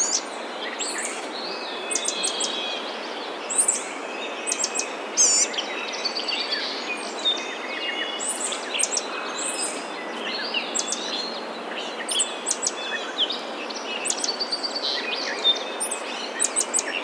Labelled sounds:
Blue-grey Gnatcatcher (Polioptila caerulea)